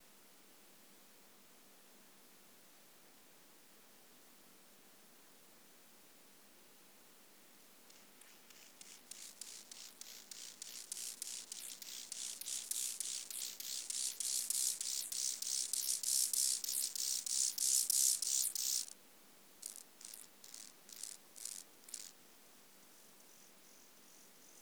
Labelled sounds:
Chorthippus mollis
- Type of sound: calling song
- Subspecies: ignifer
- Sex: male
- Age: adult
- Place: Aostatal, Valpelline, Bionaz – Oyace, Italy
- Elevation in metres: 1600
- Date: 1991-09-07
- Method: studio recording